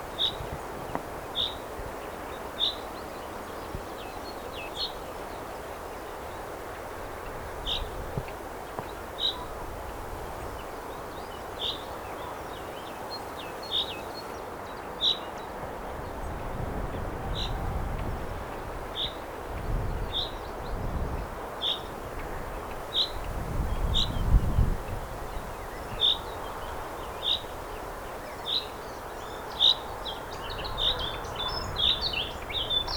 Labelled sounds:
Common Chaffinch (Fringilla coelebs)
- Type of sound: call
- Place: Gedser, Kroghage, Denmark
- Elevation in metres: 1
- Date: 2014-04-27 09:46
- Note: Call is sometimes mentioned as the "rain call"